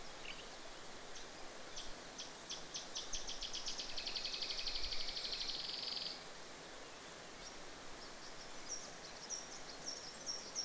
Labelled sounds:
Knysna Warbler (Bradypterus sylvaticus)
- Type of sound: song